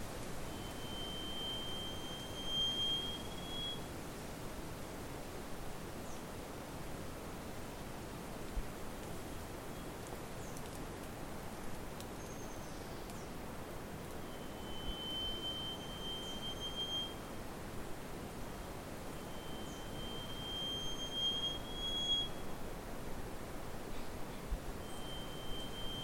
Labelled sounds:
Black-and-gold Cotinga (Lipaugus ater)
- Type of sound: song
- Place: Serra dos Órgãos National Park - RJ, Brazil
- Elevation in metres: 1600
- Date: 2017-01-18 08:15